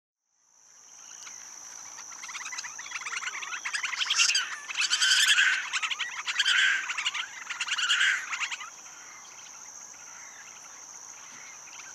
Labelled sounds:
Black Crake (Zapornia flavirostra)
- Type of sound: song
- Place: Lake Awassa, Ethiopia
- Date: 2015-12-17 8:00